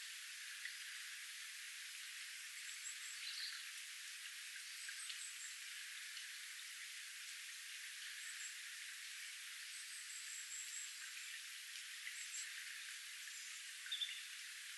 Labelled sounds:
Goldcrest (Regulus regulus)
- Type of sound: call